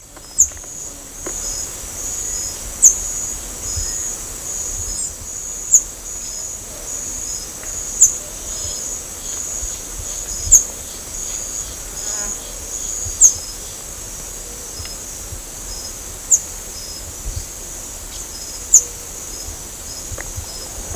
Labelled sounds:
Red-legged Honeycreeper (Cyanerpes cyaneus)
- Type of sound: call
- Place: Noel Kempff Mercado National Park, Flor de Oro, Bolivia
- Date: 2002-12-07 18:12
- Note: Perch height 15 m. Distance to mike: 18 m. series of calls. Habitat: Woodland. Ref: NKM13B647